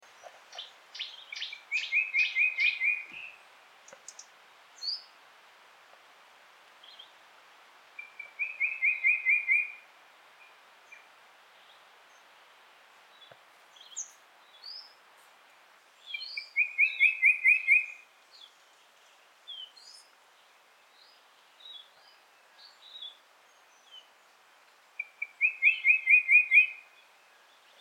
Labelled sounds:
Olive Bushshrike (Chlorophoneus olivaceus)
- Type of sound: song
- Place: Woodbush Forest Reserve, Mopani, Limpopo, South Africa
- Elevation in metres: 1400
- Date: 2019-01-05 06:34